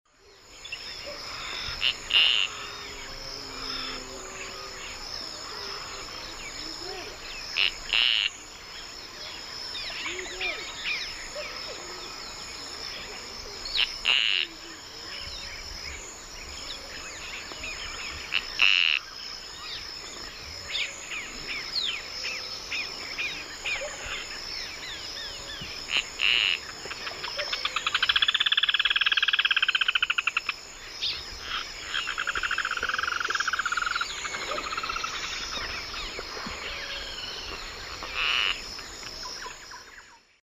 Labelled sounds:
White-bellied Spinetail (Mazaria propinqua)
- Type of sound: call, song
- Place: Orellana: river island at Añangu, Ecuador
- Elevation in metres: 220